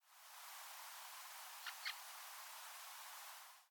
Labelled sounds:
Fieldfare (Turdus pilaris)
- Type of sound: flight call
- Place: Hällögern; Västerbotten, Sweden
- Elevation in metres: 0
- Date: 2019-09-29 02:30